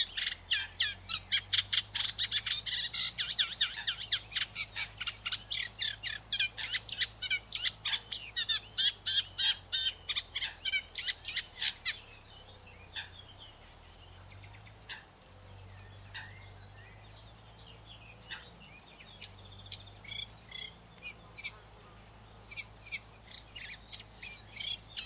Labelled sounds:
Eurasian Reed Warbler (Acrocephalus scirpaceus)
- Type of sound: song